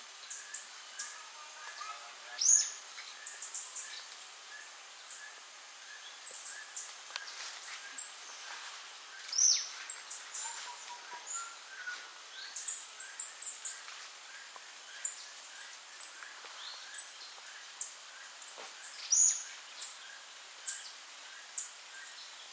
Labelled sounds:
White-ruffed Manakin (Corapipo altera)
- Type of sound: call
- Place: Kakintú, Chiriqui, Panama
- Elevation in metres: 900
- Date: 2012-08-23 09:30